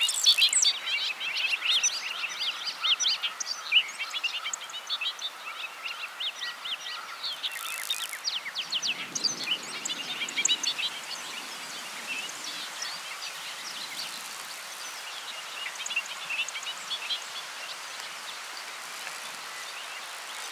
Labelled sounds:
Bobolink (Dolichonyx oryzivorus)
- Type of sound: song